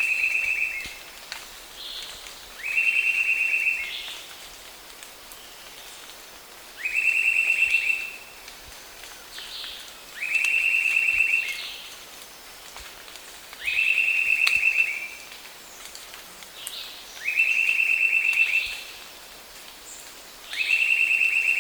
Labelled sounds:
Grey-hooded Attila (Attila rufus)
- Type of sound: song